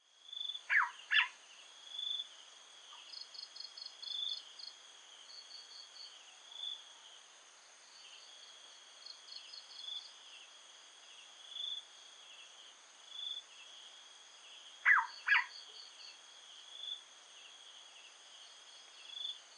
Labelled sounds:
Asian Barred Owlet (Glaucidium cuculoides)
- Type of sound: call
- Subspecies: deignani
- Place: Kiat Ngong, Champasak, Laos
- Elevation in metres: 170
- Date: 2020-10-09 05:30
- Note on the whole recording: Calling a few times, at dawn